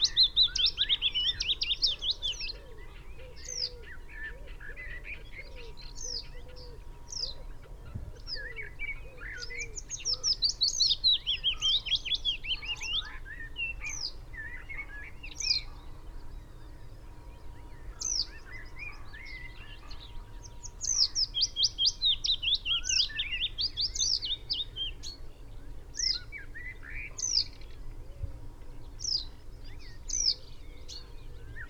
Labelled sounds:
Western Yellow Wagtail (Motacilla flava)